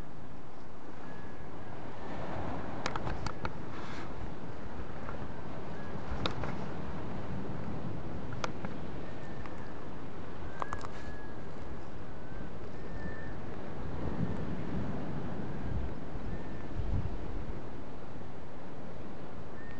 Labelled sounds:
Black Scoter (Melanitta americana)
- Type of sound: song